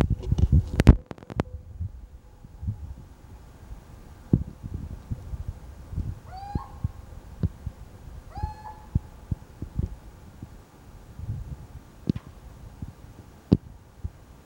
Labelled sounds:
Little Owl (Athene noctua)